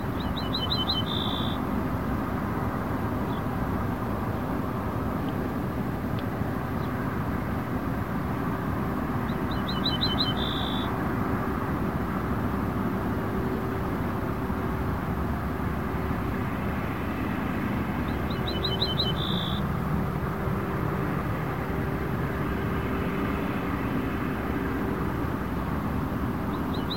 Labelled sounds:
Ortolan Bunting (Emberiza hortulana)
- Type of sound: song
- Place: Saint-Rambert-d'Albon, Drôme, Auvergne-Rhône-Alpes, France
- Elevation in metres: 160
- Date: 2017-05-22 10:00